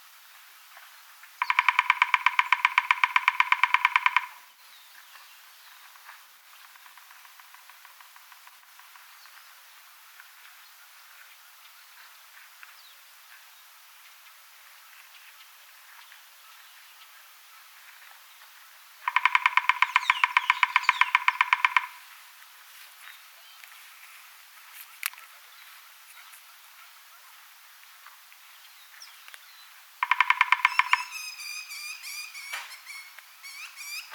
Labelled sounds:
Bearded Woodpecker (Chloropicus namaquus)
- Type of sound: drumming